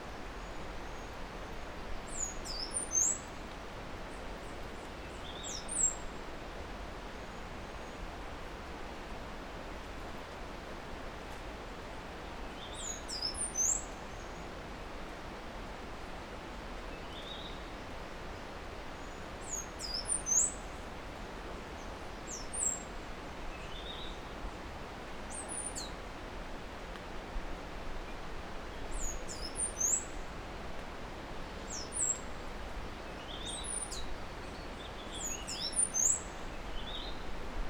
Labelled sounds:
Grey-browed Brushfinch (Arremon assimilis)
- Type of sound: song